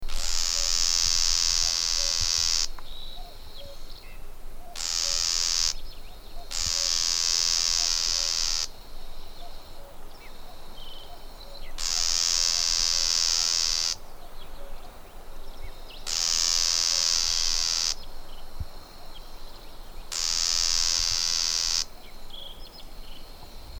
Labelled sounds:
Chinese Bush Warbler (Locustella tacsanowskia)
- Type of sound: song
- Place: Mungunmorit, Töv (not exact location), Mongolia
- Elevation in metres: 1600
- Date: 2017-06-08 04:31